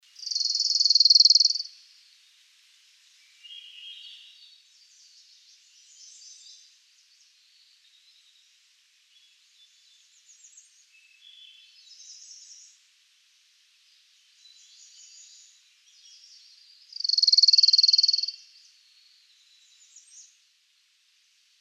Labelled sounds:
Orange-crowned Warbler (Leiothlypis celata)
- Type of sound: song
- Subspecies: lutescens
- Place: Fish Creek, near Hyder, Alaska, United States
- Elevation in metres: 40
- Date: 2014-06-24 09:32
- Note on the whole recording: streamside riparian; a rather hard trill for this species; Individual No 3 recorded here